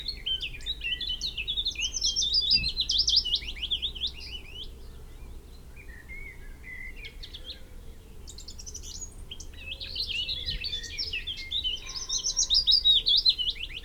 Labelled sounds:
Willow Warbler (Phylloscopus trochilus)
- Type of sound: song
- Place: Ryedale District (near West Lutton), North Yorkshire, England, United Kingdom
- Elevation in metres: 100
- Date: 2018-05-14 05:20
- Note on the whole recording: Willow warbler song soundscape ... not filtered ... open lavalier mics clipped to branch ... background noise